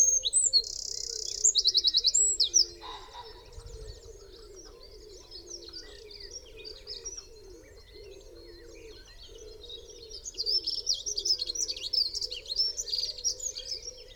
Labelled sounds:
Eurasian Wren (Troglodytes troglodytes)
- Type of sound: song